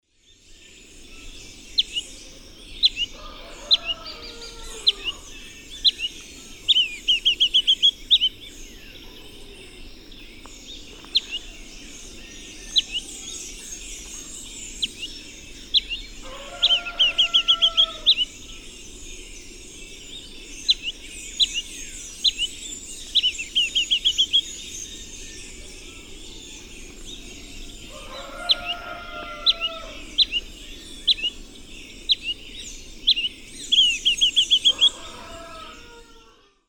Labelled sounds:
Red-billed Tyrannulet (Zimmerius cinereicapilla)
- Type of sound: dawn song
- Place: Napo: 2 km NE of Archidona, Ecuador
- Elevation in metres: 600